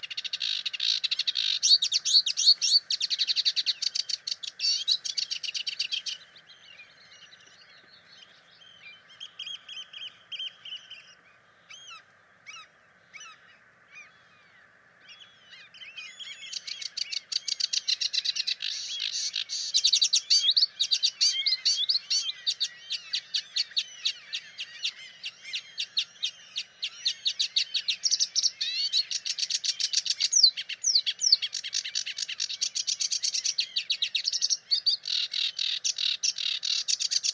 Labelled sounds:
Sedge Warbler (Acrocephalus schoenobaenus)
- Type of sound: song
- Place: TISNES, TROMSOE, Norway
- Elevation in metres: 5
- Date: 2013-06-09 05:30
- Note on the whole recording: Telinga small dish Stereo, Zoom H4n